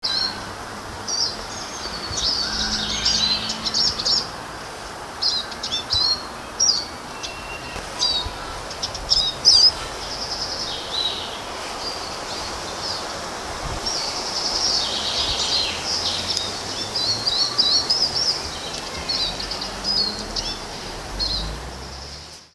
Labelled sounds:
Eurasian Siskin (Spinus spinus)
- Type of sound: call, flight call, song
- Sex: male
- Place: Jolkby, Kirkkonummi, Uusimaa, Finland
- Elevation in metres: 40
- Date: 2014-05-14 10:56